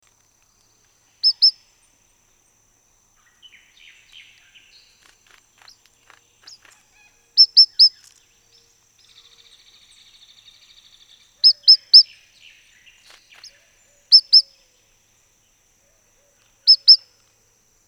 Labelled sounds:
Cuban Pewee (Contopus caribaeus)
- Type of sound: call
- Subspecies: bahamensis
- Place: The Y, South Abaco, Bahamas
- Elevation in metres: 10
- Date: 2016-05-19 08:00
- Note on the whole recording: calls from a bird perched at mid-height in tall pine forest. The bird would switch perched regularly during the cut, and often call right upon landing